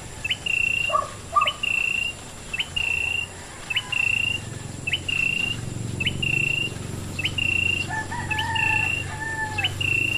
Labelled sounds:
Grey-backed Tailorbird (Orthotomus derbianus)
- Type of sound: song